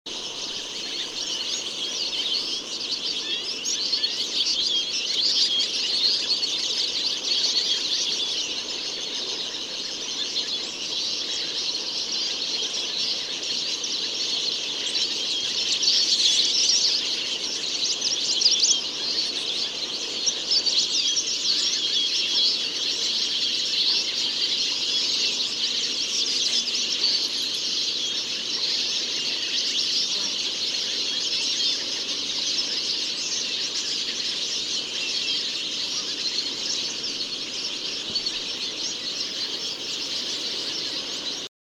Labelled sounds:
Tibetan Serin (Spinus thibetanus)
- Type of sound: call
- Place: Baihualing, Gaoligongshan, Yunnan, China
- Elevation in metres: 1400
- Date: 2011-04-18 15:00